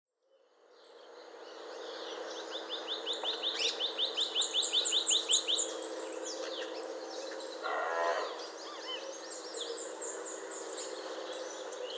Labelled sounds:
Scrub Greenlet (Hylophilus flavipes)
- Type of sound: song
- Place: Parque Nacional del Arroz (La Guaira)Estación Ferrocarril Caldas Viejo, Alvarado, Tolima, Colombia
- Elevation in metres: 400
- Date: 2020-01-10 07:46